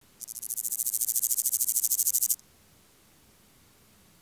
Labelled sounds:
Lesser Mottled Grasshopper (Stenobothrus stigmaticus)
- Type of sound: calling song
- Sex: male
- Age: adult
- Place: N.P.Veluwezoom, Beekhuizerhei, Netherlands
- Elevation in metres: 85
- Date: 1992-09-09
- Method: studio recording